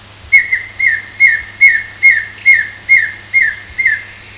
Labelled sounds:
Goeldi's Antbird (Percnostola goeldii)
- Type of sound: song
- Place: Cocha Cashu Biological Station, Manu National Park, Peru
- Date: 2001-08-18
- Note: single burst following territorial dispute with Plumbeous antbird. Habitat: Evergreen lowland forest, Flood plain forest. Ref: CC3A170